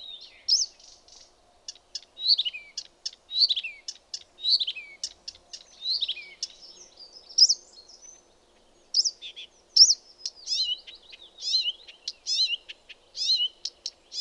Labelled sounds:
Blyth's Reed Warbler (Acrocephalus dumetorum)
- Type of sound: song